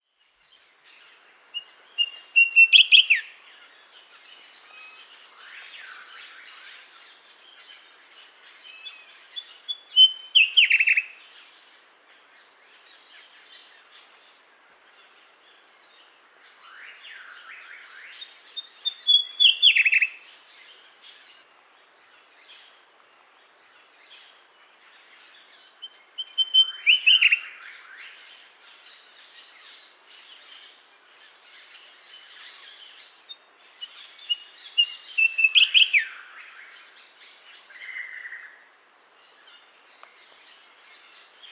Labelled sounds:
Grey-bellied Tesia (Tesia cyaniventer)
- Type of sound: song
- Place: Pothana, Annapurna (near Dhampus), Kaski, Gandaki Province, Nepal
- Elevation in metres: 2000
- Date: 2023-10-28 08:00